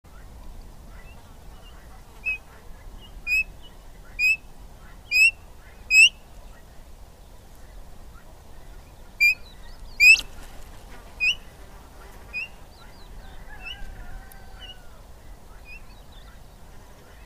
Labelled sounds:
Black-winged Kite (Elanus caeruleus)
- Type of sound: call, flight call
- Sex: female, male
- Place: espartinas, sevilla, andalucía, Spain
- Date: 2017-01-13